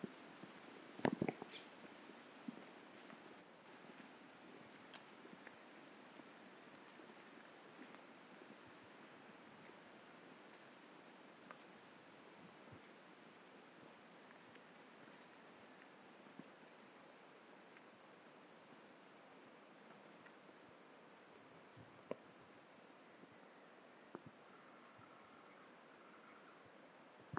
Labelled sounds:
Dimorphic Dwarf Kingfisher (Ceyx margarethae)
- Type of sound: call
- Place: Mambajao, Camiguin, Northern Mindanao, Philippines
- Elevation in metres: 600
- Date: 2017-12-27 7:30
- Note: Calls from a pair in secondary growth near a stream